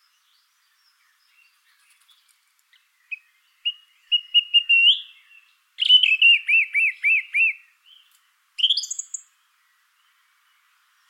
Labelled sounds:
Song Thrush (Turdus philomelos)
- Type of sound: song